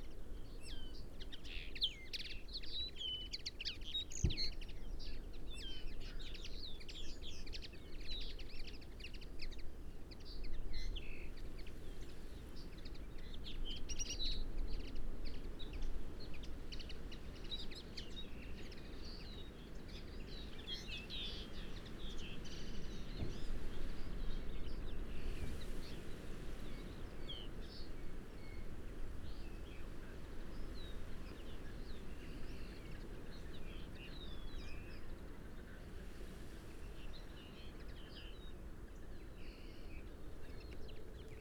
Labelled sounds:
Common Linnet (Linaria cannabina)